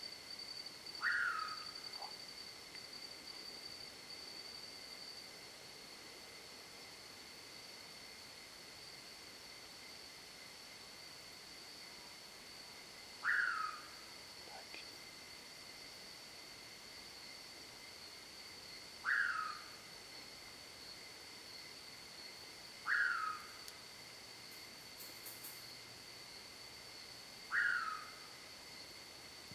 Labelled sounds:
Ocellated Poorwill (Nyctiphrynus ocellatus)
- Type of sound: song
- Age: adult
- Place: Parque Estadual Altamiro de Moura Pacheco, Goianápolis, Goiás, Brazil
- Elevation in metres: 800
- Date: 2023-02-05 4:51
- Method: in the hand